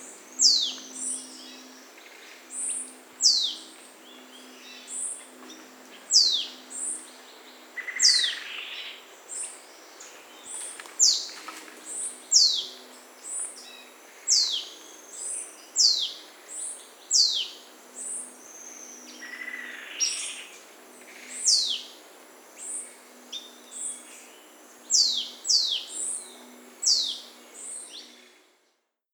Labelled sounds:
Fulvous Shrike-Tanager (Lanio fulvus)
- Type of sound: call
- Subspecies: peruvianus
- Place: Reserva Natural La Isla Escondida, Orito, Putumayo, Colombia
- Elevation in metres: 850
- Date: 2018-12-31 09:00